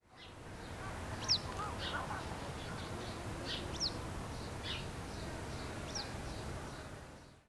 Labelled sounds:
Western Yellow Wagtail (Motacilla flava)
- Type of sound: flight call
- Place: Iles du Frioul, Marseille, Bouches-du-Rhône, Provence-Alpes-Côte d'Azur, France
- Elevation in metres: 10
- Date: 2015-05-24 11:00
- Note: Flight call of a migrating individual